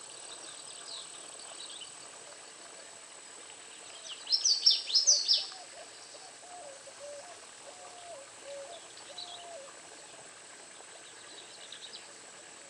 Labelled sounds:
Common Yellowthroat (Geothlypis trichas)
- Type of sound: song